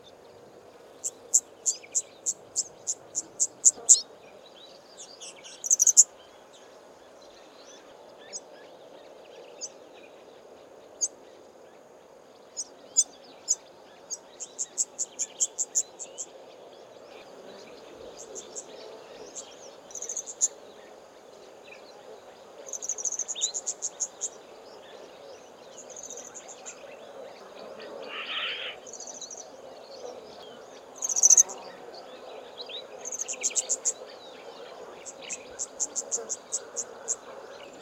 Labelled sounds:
Red-collared Widowbird (Euplectes ardens)
- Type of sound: song
- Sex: male
- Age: adult
- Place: Makana Local Municipality (near Grahamstown), Western District, Eastern Cape, South Africa
- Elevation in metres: 440
- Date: 2021-02-06 10:00
- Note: Male bird displaying for females in long grass in mid summer on a calm morning